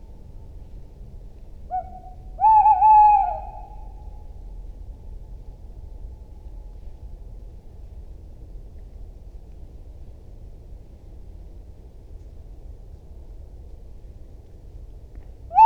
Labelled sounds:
Tawny Owl (Strix aluco)
- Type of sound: song